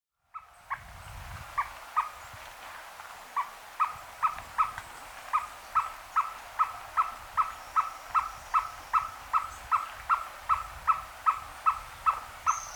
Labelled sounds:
Blackish Tapaculo (Scytalopus latrans)
- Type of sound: song
- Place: Rogitama, Cundinamarca, Colombia
- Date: 2010-01-08 16:40